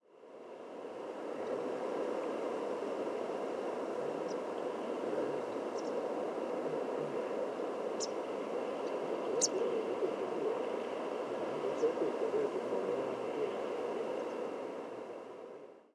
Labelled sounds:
White Wagtail (Motacilla alba)
- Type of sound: call, flight call
- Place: Landsort, Nynäshamn Municipality, Stockholms län, Sweden
- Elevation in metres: 10
- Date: 2023-10-17 12:00